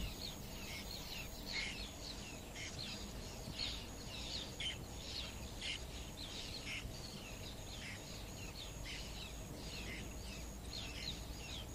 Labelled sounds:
Whiskered Tern (Chlidonias hybrida)